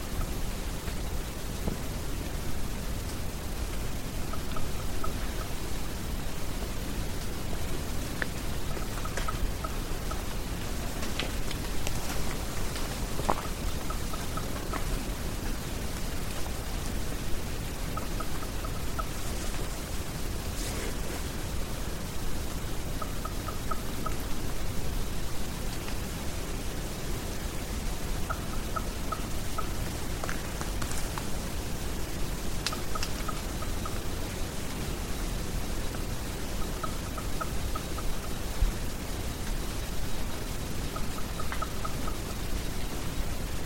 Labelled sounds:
Flores Scops Owl (Otus alfredi)
- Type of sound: song
- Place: Golo Lusang, Flores, Indonesia
- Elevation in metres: 1100
- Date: 2015-10-10 05:00
- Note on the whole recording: amplified 20 db first one bird calling then two birds responding them